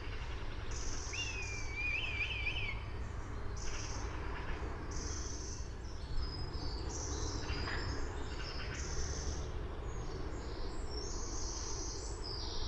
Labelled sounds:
Red Kite (Milvus milvus)
- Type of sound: call